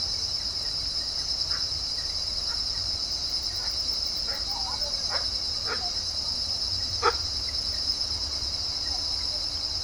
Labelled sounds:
Muscovy Duck (Cairina moschata)
- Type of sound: flight call
- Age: adult
- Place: Inajá, State of Paraná, Brazil
- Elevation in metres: 280
- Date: 2021-06-04 17:30